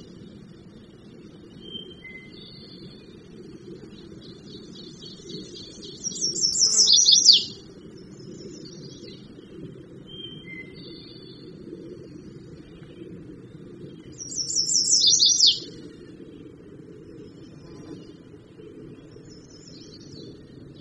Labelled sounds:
Chestnut-sided Warbler (Setophaga pensylvanica)
- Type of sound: song